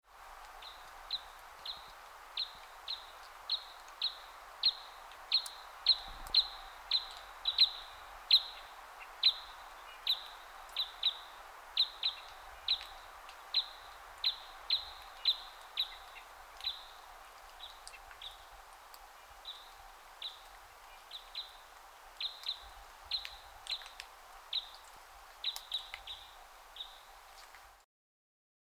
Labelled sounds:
Red Crossbill (Loxia curvirostra)
- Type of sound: flight call
- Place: Gmina Iłowo-Osada (near Iłowo-Osada), działdowski, warmińsko-mazurskie, Poland
- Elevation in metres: 140
- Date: 2017-01-01 10:00